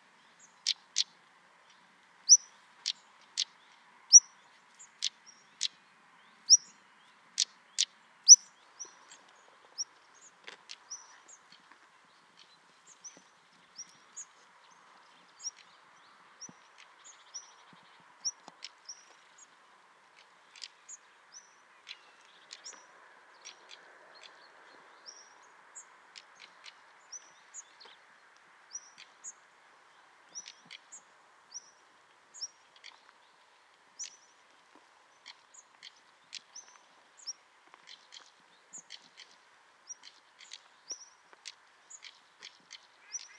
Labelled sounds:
European Stonechat (Saxicola rubicola)